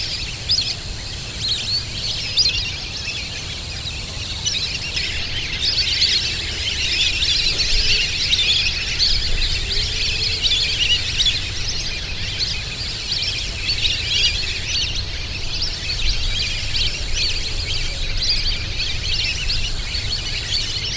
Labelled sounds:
Lesser Whistling Duck (Dendrocygna javanica)
- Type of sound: call